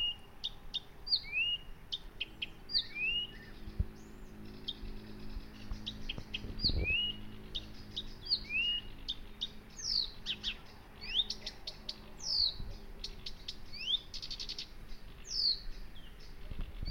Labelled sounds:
Blyth's Reed Warbler (Acrocephalus dumetorum)
- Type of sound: song